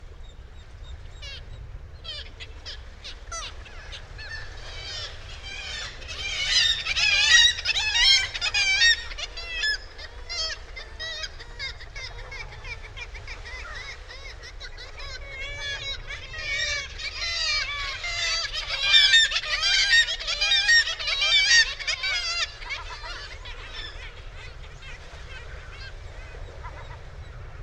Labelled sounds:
Black-legged Kittiwake (Rissa tridactyla)
- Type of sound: call
- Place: Wicklow, County Wicklow, Ireland
- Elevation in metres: 0
- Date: 2022-05-02 3:14